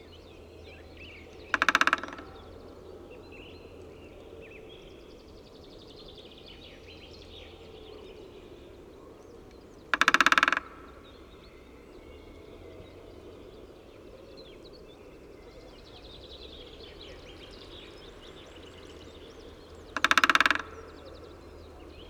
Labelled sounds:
Great Spotted Woodpecker (Dendrocopos major)
- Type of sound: drumming
- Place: Penderi, Valles pagasts, Latvia
- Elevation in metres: 40
- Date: 2006-04-09 07:59